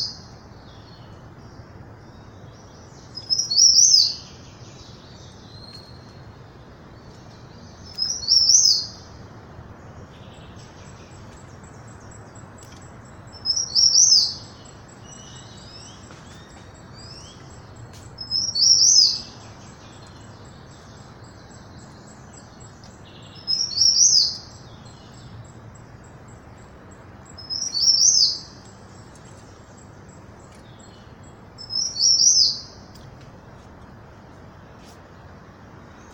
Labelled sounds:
Isthmian Wren (Cantorchilus elutus)
- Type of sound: song